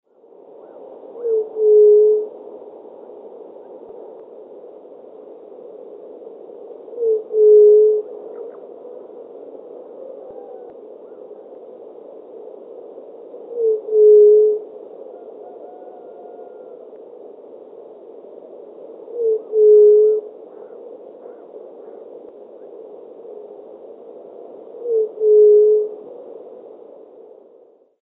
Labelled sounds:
White-tipped Dove (Leptotila verreauxi)
- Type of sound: song
- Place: Acambuco, Tartagal, Salta, Argentina
- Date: 2005-08-10